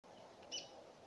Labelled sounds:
Strickland's Woodpecker (Leuconotopicus stricklandi)
- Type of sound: call
- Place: Área Natural Protegida San Juan del Monte, Mexico
- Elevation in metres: 2500
- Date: 2018-03-09 10:00
- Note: Used playback of Hairy Woodpecker but Strickland's responses